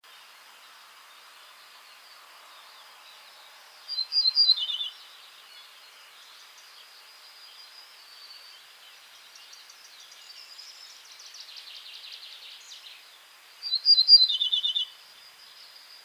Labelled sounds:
Ortolan Bunting (Emberiza hortulana)
- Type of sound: song
- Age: adult
- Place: Havelland, Road Prietzen to Gülpe, Germany
- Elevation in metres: 20
- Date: 2021-05-17 14:29
- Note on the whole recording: A third one of several singers on roadside trees to show local variability